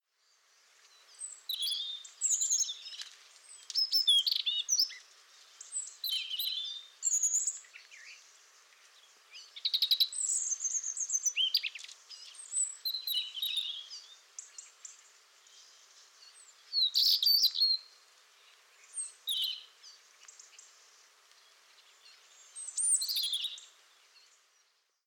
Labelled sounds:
European Robin (Erithacus rubecula)
- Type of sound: song
- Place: Bordeira, Aljezur, Faro, Portugal
- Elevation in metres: 50
- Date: 2019-12-30 12:30